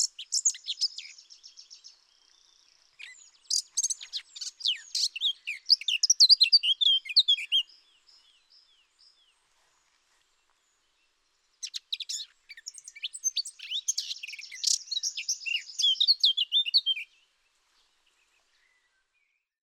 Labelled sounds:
Eurasian Blackcap (Sylvia atricapilla)
- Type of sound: song